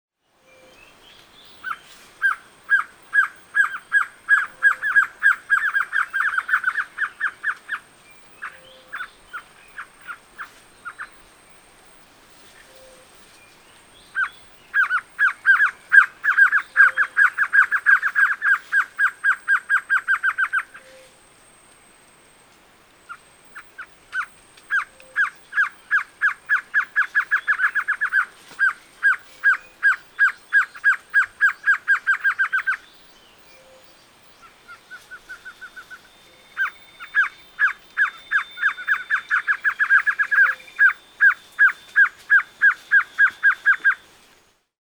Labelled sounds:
Glossy Antshrike (Sakesphorus luctuosus)
- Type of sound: song
- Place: Cristalino Jungle Lodge, MT, Brazil
- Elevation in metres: 200
- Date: 2011-08-18 9:50
- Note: Natural vocalization. A pair